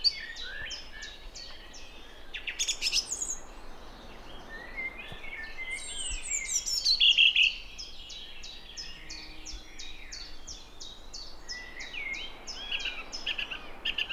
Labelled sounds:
Song Thrush (Turdus philomelos)
- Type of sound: song